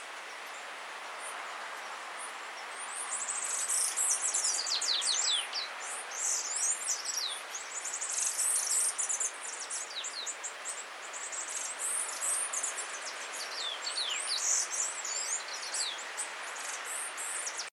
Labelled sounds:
Cuzco Brushfinch (Atlapetes canigenis)